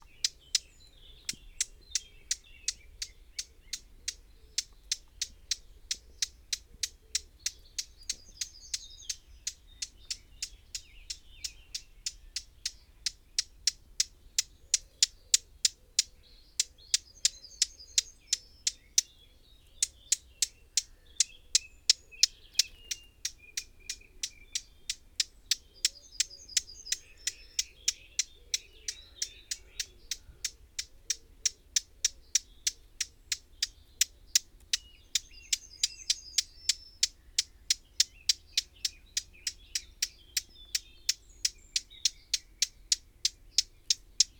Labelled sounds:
Lesser Whitethroat (Curruca curruca)
- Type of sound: call
- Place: Ryedale District (near West Lutton), North Yorkshire, England, United Kingdom
- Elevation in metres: 100
- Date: 2016-06-14 06:48
- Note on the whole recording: Lesser whitethroat calls ... not filtered ... parabolic ... background noise